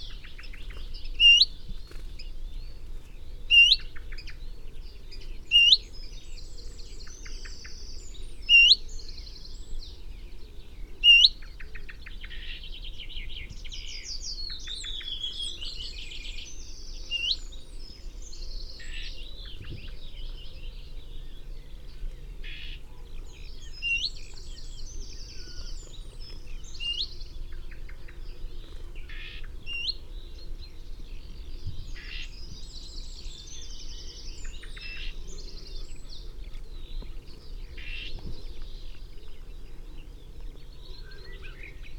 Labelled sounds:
Willow Warbler (Phylloscopus trochilus)
- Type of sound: call